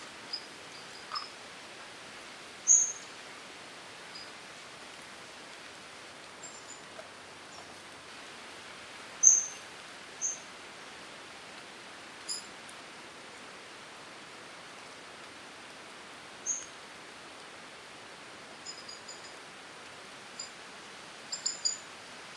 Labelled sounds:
Buff-throated Saltator (Saltator maximus)
- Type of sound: call
- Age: adult
- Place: Taquaral de Goiás, Taquaral de Goiás, Goiás, Brazil
- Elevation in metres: 750
- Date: 2022-05-27 9:16